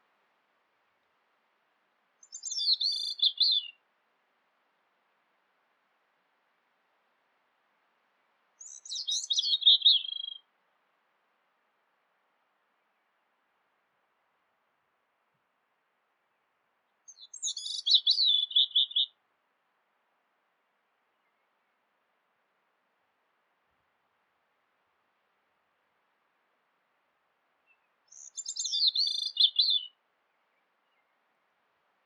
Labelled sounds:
Grey-cheeked Thrush (Catharus minimus)
- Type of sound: song
- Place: Ice Cut, North Slope, Alaska, United States
- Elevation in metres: 340
- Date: 2020-06-01 08:30